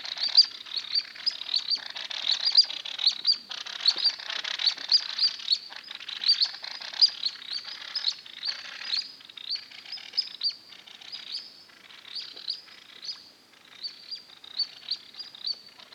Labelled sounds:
Black-fronted Dotterel (Elseyornis melanops)
- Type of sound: call